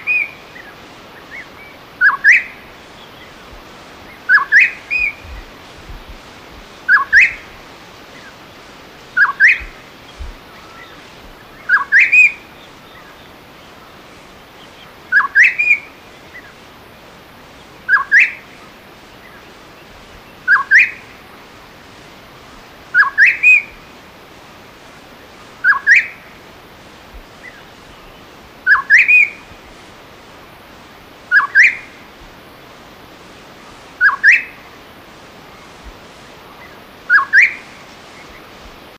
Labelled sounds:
Black-streaked Scimitar Babbler (Erythrogenys gravivox)
- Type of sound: song